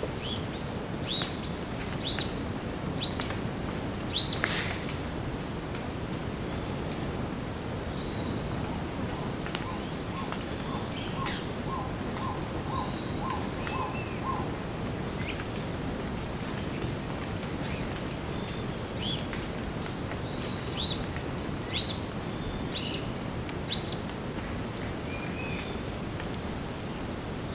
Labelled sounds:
Orange-eyed Flatbill (Tolmomyias traylori)
- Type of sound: song